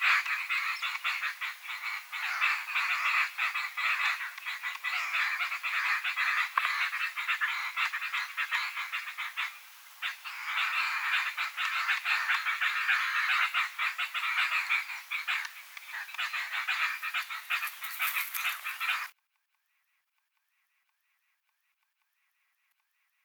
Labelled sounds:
Dusky Babbler (Turdoides tenebrosa)
- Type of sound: call